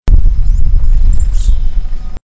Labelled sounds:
Turquoise Dacnis (Dacnis hartlaubi)
- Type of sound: song
- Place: Tena, Laguna de pedro palo, Cundinamarca, Colombia
- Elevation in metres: 1950
- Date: 2011-12-19 08:00